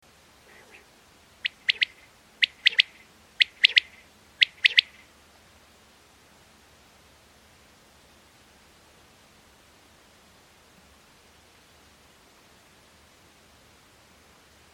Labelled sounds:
Common Quail (Coturnix coturnix)
- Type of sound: song
- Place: Hantsavichy District, Brest Region, Belarus
- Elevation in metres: 150
- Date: 2014-07-28 01:30